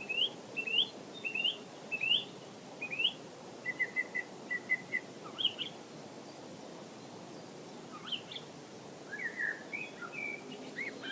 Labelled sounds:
Song Thrush (Turdus philomelos)
- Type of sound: song